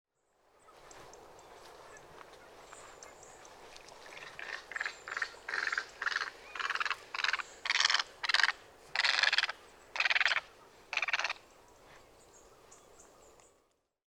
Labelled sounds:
Great Egret (Ardea alba)
- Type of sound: call
- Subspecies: alba
- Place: Tjalleberd, Heerenveen, Friesland, Netherlands
- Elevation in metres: 0
- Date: 2016-01-09 11:00